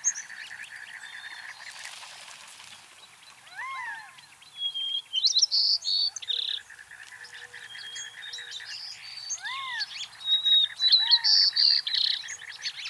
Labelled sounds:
White-crowned Sparrow (Zonotrichia leucophrys)